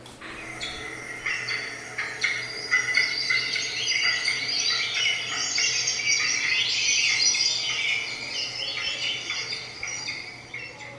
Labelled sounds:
Peregrine Falcon (Falco peregrinus)
- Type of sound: aberrant, alarm call
- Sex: male
- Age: adult
- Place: Agronomia UFGO - Rio Meia Ponte/Córrego Samambaia., Brazil
- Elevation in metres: 800
- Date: 2020-03-01 09:30
- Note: Torre de radio da UFGO - Área de experimentos academicos - Plantacóes de sorgo e milho - Grande numero de pombos selvagens - areas alagadas às margens do Rio Meia Ponte - Ave vocalizando ao chegar no seu territorio. Falcão Carcará próximo ao seu poleiro. Bandos de Irere (Dendrocygna viduata) no alagado aos pés da torre